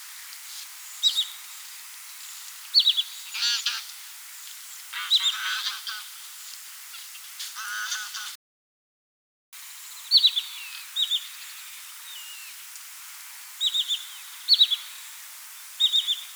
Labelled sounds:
Wood Sandpiper (Tringa glareola)
- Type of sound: flight call